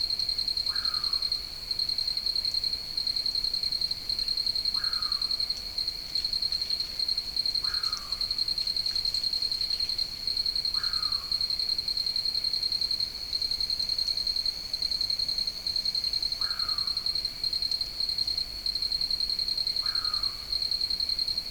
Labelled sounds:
Ocellated Poorwill (Nyctiphrynus ocellatus)
- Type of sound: song